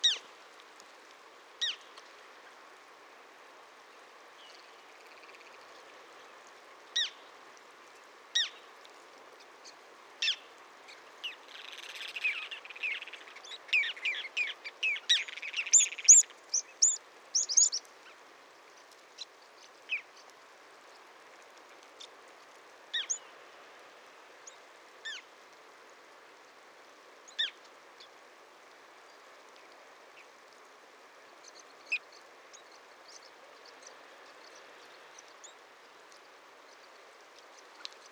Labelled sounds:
Ruddy Turnstone (Arenaria interpres)
- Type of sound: call, flight call
- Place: Île-de-Sein, Finistère, Bretagne, France
- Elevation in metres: 0
- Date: 2020-08-31 07:00